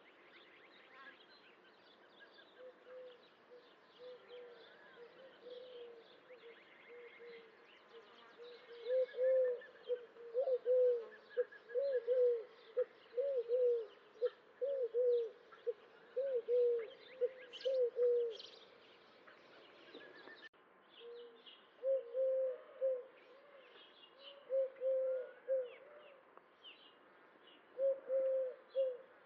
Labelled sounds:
Eurasian Collared Dove (Streptopelia decaocto)